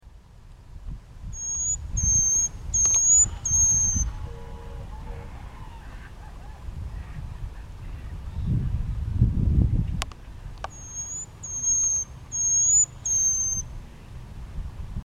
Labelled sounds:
Jerdon's Bush Lark (Mirafra affinis)
- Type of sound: song
- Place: Manipal, India
- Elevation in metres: 117
- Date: 2010-04-22 12:22